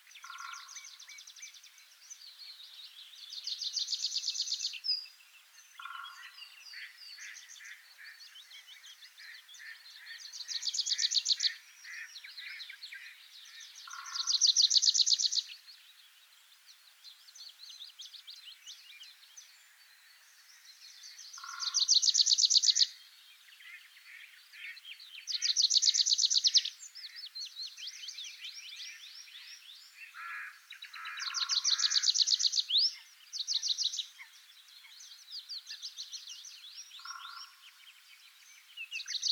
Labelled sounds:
Tree Pipit (Anthus trivialis)
- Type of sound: song